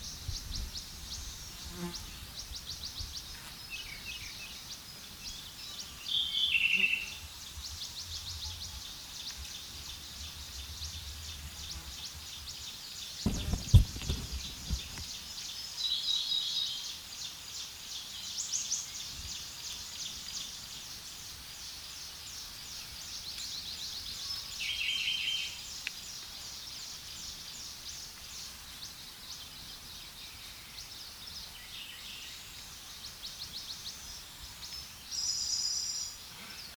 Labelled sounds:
Siberian Blue Robin (Larvivora cyane)
- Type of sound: song